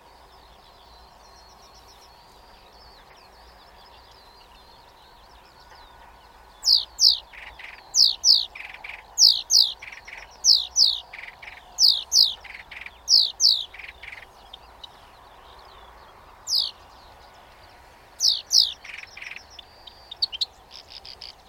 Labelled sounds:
Blyth's Reed Warbler (Acrocephalus dumetorum)
- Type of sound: song